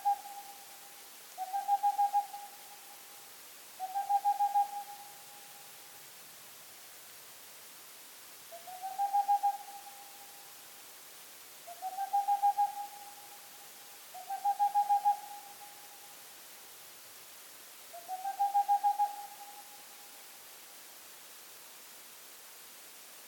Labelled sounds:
Boreal Owl (Aegolius funereus)
- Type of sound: song